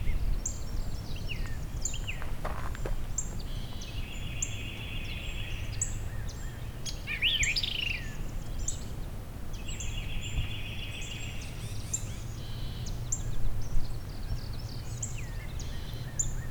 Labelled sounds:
Northern Parula (Setophaga americana)
- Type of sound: song
- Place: Andersonville, Anderson County, Tennessee, United States
- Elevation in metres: 300
- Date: 2019-04-17 08:30